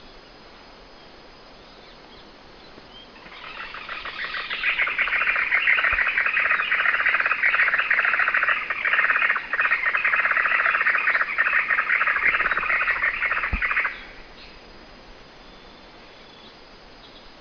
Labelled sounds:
White-headed Wood Hoopoe (Phoeniculus bollei)
- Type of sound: call
- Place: Bufumbira (near Kisoro), Kisoro, Western Region, Uganda
- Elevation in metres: 1900
- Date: 2018-07-14 00:00